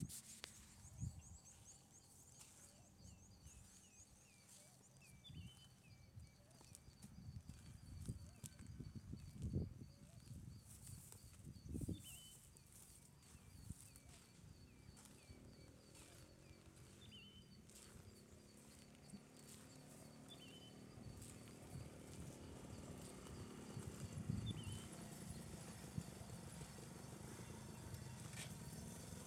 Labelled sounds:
Yellow-throated Longclaw (Macronyx croceus)
- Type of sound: song
- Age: adult
- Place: Jos Jarawa (near Farin Yashe), Jos North, Plateau, Nigeria
- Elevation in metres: 1300
- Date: 2022-10-05 08:00
- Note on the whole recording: No modification of any form was made Habitat was a maize farm, the bird was perched at the tip of a a maize plant An adult bird with a conspicuous black band across the throat It just finished raining and it was cloudy